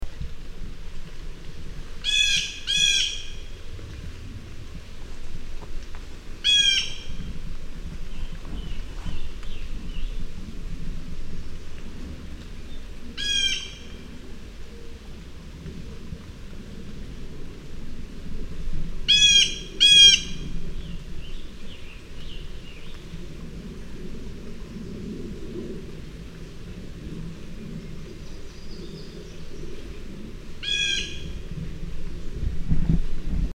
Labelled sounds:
Blue Jay (Cyanocitta cristata)
- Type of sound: call
- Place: Caroline (near Brooktondale), Tompkins County, New York, United States
- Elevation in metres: 460
- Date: 2018-06-13 07:30